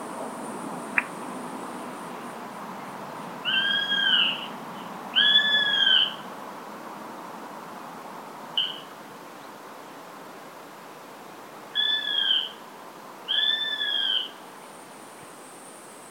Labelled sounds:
Black Sparrowhawk (Accipiter melanoleucus)
- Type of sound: call
- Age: juvenile
- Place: Klerksdorp, Southern DC, North West, South Africa
- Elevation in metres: 1400
- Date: 2018-01-13 12:30
- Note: Heard bird call. New bird for area. First recording I have managed of it in this area